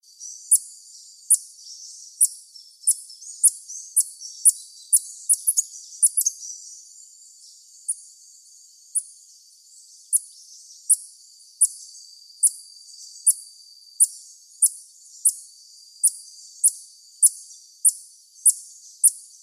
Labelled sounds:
Dusky Bush Tanager (Chlorospingus semifuscus)
- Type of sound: song
- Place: Un Poco del Choco, Pichincha, Ecuador
- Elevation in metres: 1700
- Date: 2015-02-11 07:00